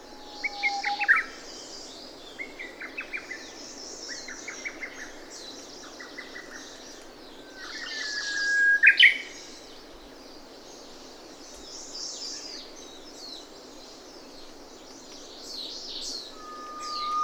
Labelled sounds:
Japanese Bush Warbler (Horornis diphone)
- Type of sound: song